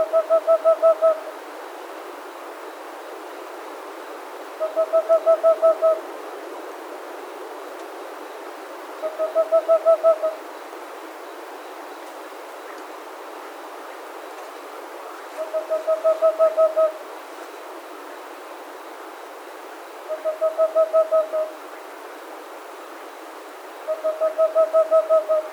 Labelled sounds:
Whiskered Screech Owl (Megascops trichopsis)